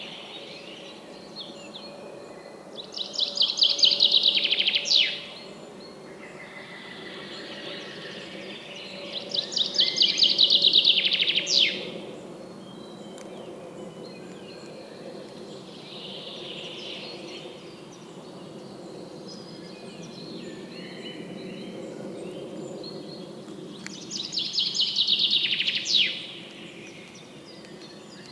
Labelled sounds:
Common Chaffinch (Fringilla coelebs)
- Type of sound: song